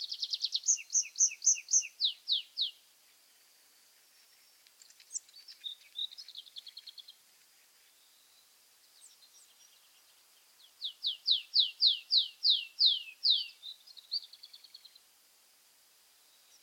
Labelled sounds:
Semicollared Flycatcher (Ficedula semitorquata)
- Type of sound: song